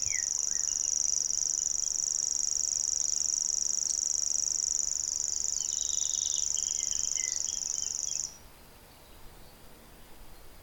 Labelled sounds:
Common Grasshopper Warbler (Locustella naevia)
- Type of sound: song